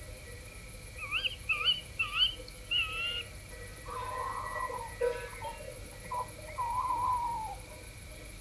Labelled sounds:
Tawny Owl (Strix aluco)
- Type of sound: call, song
- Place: Sare, Pyrénées-Atlantiques, Nouvelle-Aquitaine, France
- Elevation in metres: 440
- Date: 2021-09-05 01:27